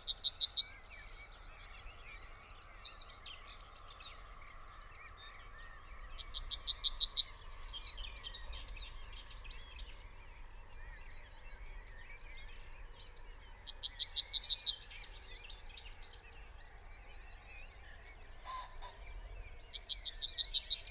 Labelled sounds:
Yellowhammer (Emberiza citrinella)
- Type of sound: song